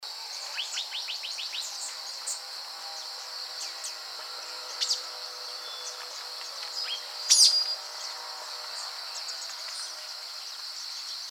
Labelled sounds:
McGregor's Cuckooshrike (Malindangia mcgregori)
- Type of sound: call, song
- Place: New Bataan, Compostela Valley, Davao Region, Philippines
- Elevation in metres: 1200
- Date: 2020-02-15 07:57